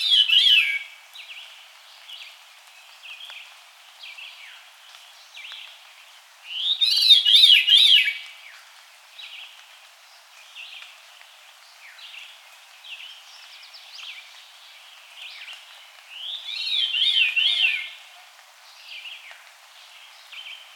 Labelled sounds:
Veery (Catharus fuscescens)
- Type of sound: song